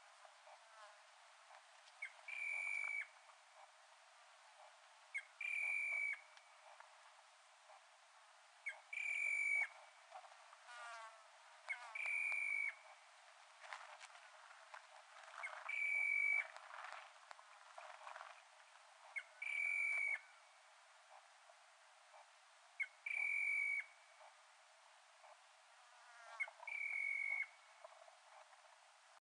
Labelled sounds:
Chachapoya Antpitta (Grallaria gravesi)
- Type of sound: song